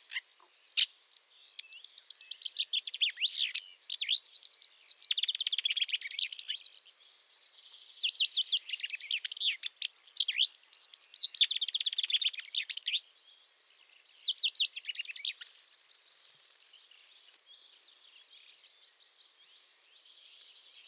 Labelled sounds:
Red-backed Shrike (Lanius collurio)